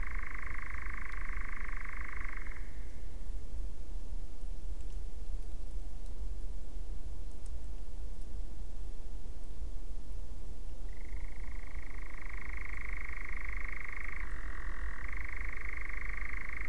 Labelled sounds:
European Nightjar (Caprimulgus europaeus)